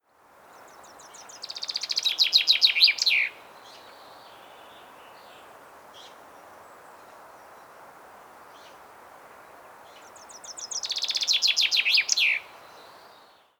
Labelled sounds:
Common Chaffinch (Fringilla coelebs)
- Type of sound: call, song
- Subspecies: coelebs
- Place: Área Metropolitalitana y Corredor del Henares (near Madrid), Madrid, Comunidad de Madrid, Spain
- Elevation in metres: 600
- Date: 2015-03-03 14:30